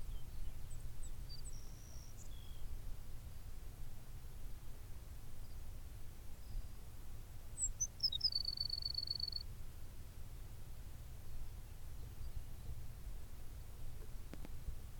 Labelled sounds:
Baird's Sparrow (Centronyx bairdii)
- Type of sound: song